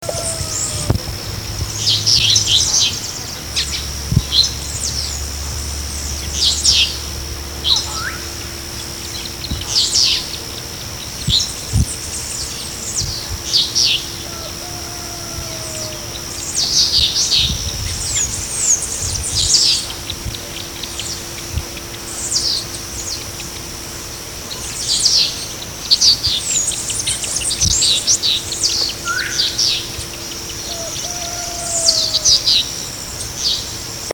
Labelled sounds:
Parrot-billed Seedeater (Sporophila peruviana)
- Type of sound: song
- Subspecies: devronis
- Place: Sabanilla, Loja, Ecuador
- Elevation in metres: 300
- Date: 2007-04-02 10:15